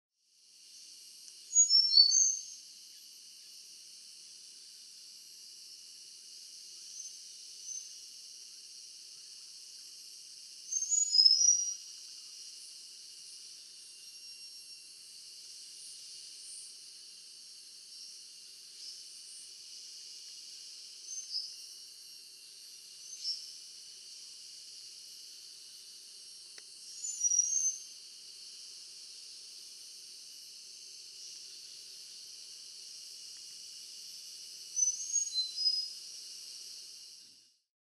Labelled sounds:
Rufous-chested Flycatcher (Ficedula dumetoria)
- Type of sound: song
- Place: Swamp loop. Taman Negara, Pahang, Malaysia
- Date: 2014-06-05 08:30